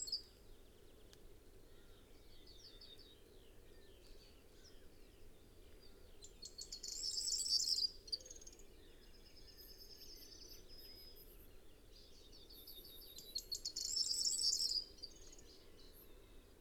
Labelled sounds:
Corn Bunting (Emberiza calandra)
- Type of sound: song